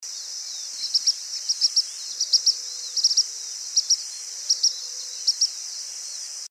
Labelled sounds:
Spotted Tody-Flycatcher (Todirostrum maculatum)
- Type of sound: song
- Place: Igarapé do Franquinho, Ilha do Bailique, Arquipélago do Bailique, Macapá, Amapá, Brazil
- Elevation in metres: 10
- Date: 1996-11-16 6:41
- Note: DCB 123-12Ad